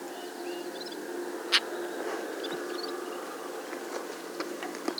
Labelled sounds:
Pied Wheatear (Oenanthe pleschanka)
- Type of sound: call
- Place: Bosten Hu, Bayingolin Mongol Autonomous Prefecture, Xinjiang, China
- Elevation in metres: 1200
- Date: 2018-05-17 11:00